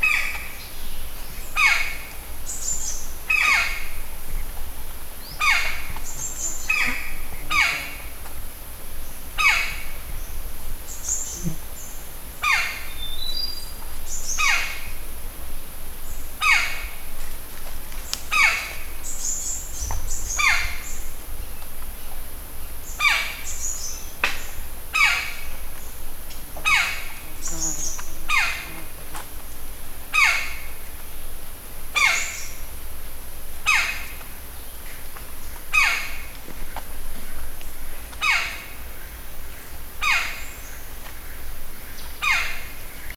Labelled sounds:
White-bellied Woodpecker (Dryocopus javensis)
- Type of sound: call